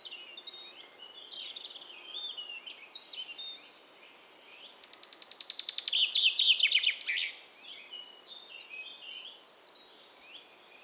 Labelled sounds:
Common Chaffinch (Fringilla coelebs)
- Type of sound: song